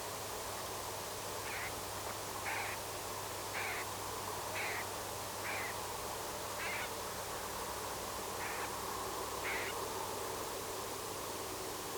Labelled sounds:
Common Snipe (Gallinago gallinago)
- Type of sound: call, flight call, nocturnal flight call
- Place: Tjele, Viborg Municipality, Central Denmark Region, Denmark
- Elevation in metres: 10
- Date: 2022-05-05 22:00
- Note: I have an idea, but need to have it confirmed! I´ts heard nearby a wet walley with grassland with a stream at 22.13 last evening